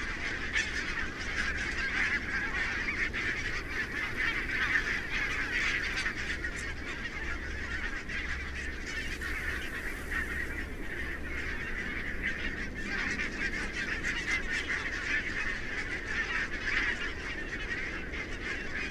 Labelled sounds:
Barnacle Goose (Branta leucopsis)